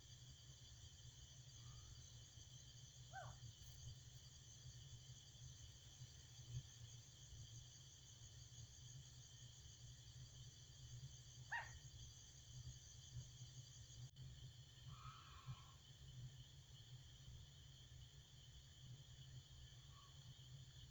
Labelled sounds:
Tropical Screech Owl (Megascops choliba)
- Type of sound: aberrant, call
- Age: adult
- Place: Federal, Entre Ríos, Argentina
- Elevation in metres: 70
- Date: 2020-03-15 22:30